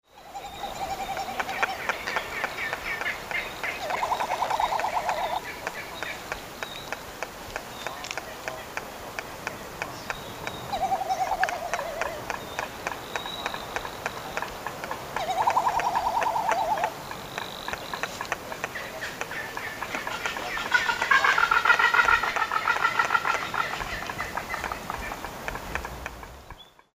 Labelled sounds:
Great Frigatebird (Fregata minor)
- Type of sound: song
- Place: Isla Genovesa, Galapagos, Ecuador
- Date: 2007-06-22